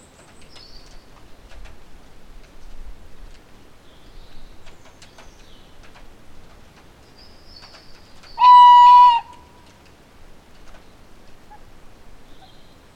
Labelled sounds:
Tawny Owl (Strix aluco)
- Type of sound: song